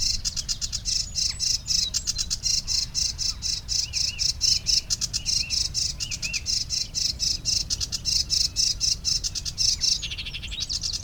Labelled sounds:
Sedge Warbler (Acrocephalus schoenobaenus)
- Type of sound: song